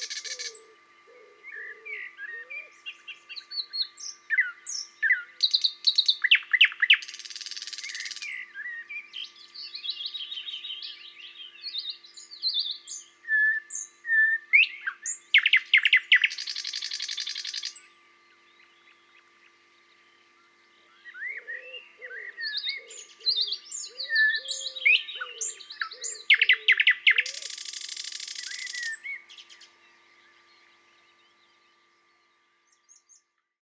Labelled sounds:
Thrush Nightingale (Luscinia luscinia)